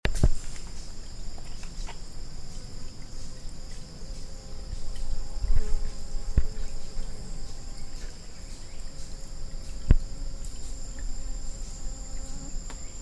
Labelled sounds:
White-naped Seedeater (Sporophila fringilloides)
- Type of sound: begging call
- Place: Mitu, Vaupes, Colombia
- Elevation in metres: 170
- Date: 2012-01-07 08:30
- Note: Begging calls from a juvenile